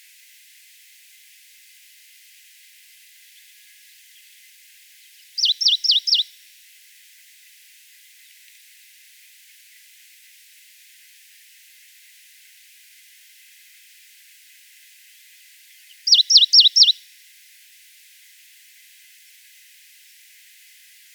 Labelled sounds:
Dusky Warbler (Phylloscopus fuscatus)
- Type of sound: song